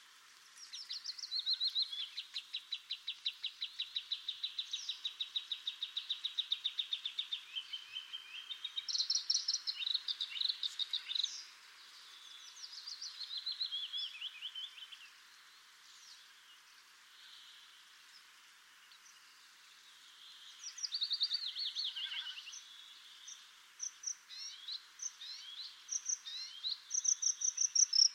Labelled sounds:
Bluethroat (Luscinia svecica)
- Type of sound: song
- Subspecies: svecica
- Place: Sotkajaervi lintutorni, Hetta, Finland
- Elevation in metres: 280
- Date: 2014-06-08 12:00